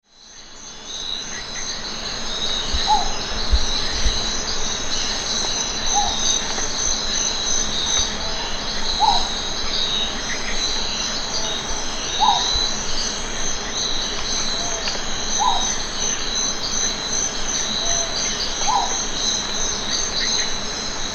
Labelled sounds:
Luzon Hawk-Owl (Ninox philippensis)
- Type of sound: song
- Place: Hamut, Baliuag, Sierra Madre Mountains, Luzon, Philippines
- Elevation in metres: 800